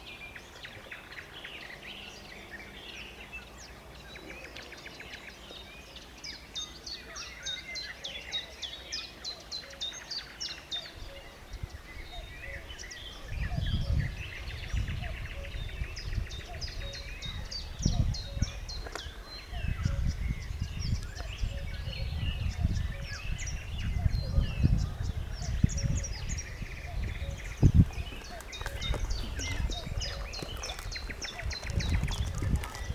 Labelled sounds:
Common Chiffchaff (Phylloscopus collybita)
- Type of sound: song